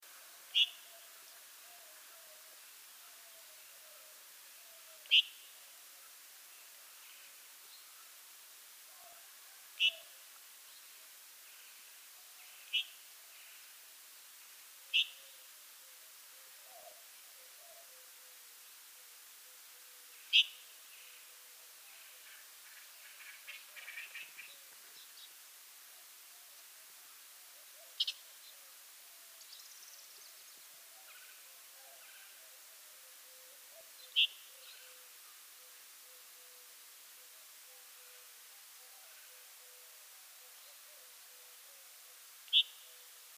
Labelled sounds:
Hooded Oriole (Icterus cucullatus)
- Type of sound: call
- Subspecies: trochiloides
- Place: San Ignacio Oasis, Mulegé Municipality, Baja California Sur, Mexico
- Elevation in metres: 100
- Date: 2021-04-23 07:04